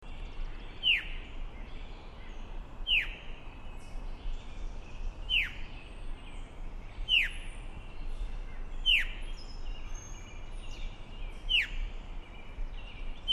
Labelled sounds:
Veery (Catharus fuscescens)
- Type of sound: call
- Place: Wissahickon Creek, Philadelphia, PA, United States
- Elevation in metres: 50
- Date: 2010-06-08